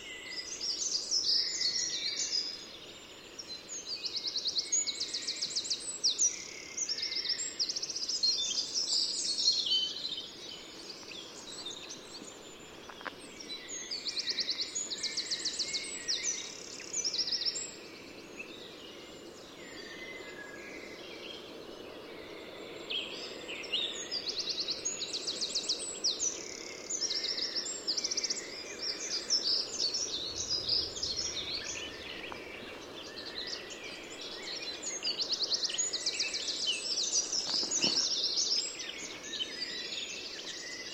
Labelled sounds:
Eurasian Wren (Troglodytes troglodytes)
- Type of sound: song